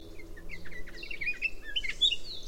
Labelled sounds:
Scott's Oriole (Icterus parisorum)
- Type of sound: song
- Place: Cuajimoloyas, Oaxaca, Mexico
- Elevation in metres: 3100
- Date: 2014-02-04 08:30